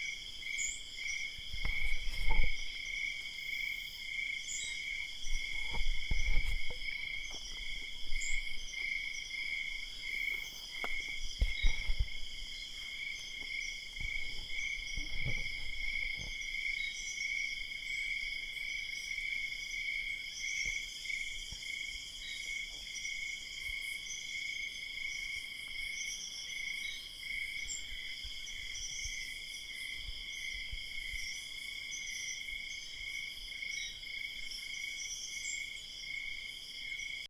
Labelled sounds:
White-bellied Robin-Chat (Cossyphicula roberti)
- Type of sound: begging call